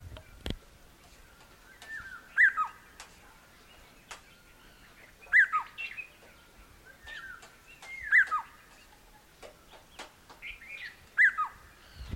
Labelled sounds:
Rusty-cheeked Scimitar Babbler (Erythrogenys erythrogenys)
- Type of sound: call
- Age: adult
- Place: latpanchar, Darjeeling, West Bengal, India
- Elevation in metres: 1300
- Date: 2020-03-18 07:00